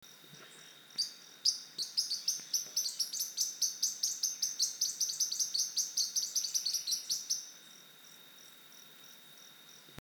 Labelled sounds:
Yellow-lored Tody-Flycatcher (Todirostrum poliocephalum)
- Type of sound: song
- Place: Caravelas, Bahia, Brazil
- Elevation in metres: 30
- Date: 2021-04-12 06:30